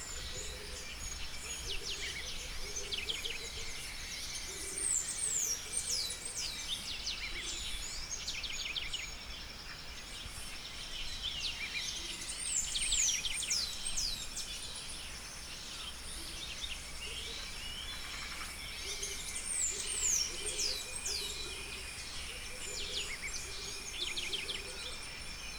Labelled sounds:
Blue-grey Tanager (Thraupis episcopus)
- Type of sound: song